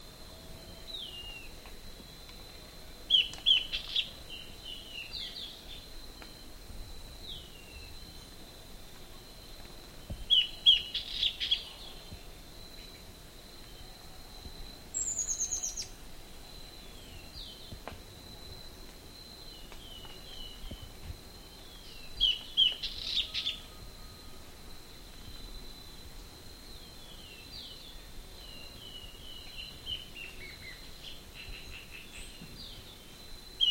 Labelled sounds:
Klages's Antbird (Drymophila klagesi)
- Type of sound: song
- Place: Ocaña, Agua de la Virgen, Cerro de la virgen, Norte de Santander, Colombia
- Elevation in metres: 1600
- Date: 2005-07-30 5:53